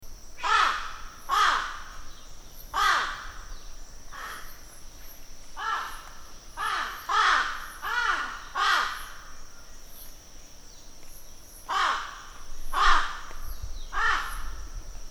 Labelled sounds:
White-billed Crow (Corvus woodfordi)
- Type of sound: call
- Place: Isabel Island - 500m sw of Tiratonga village, Solomon Islands
- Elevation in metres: 550
- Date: 2015-09-23 07:44